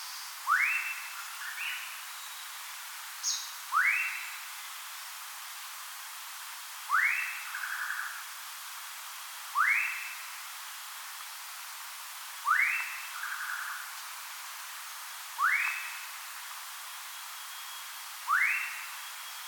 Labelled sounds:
Fülleborn's Boubou (Laniarius fuelleborni)
- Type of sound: call
- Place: Dibililo camp, Mafwemiro forest, Mpwapwa, Dodoma Region, Tanzania
- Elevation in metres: 1972
- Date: 2019-06-12 07:23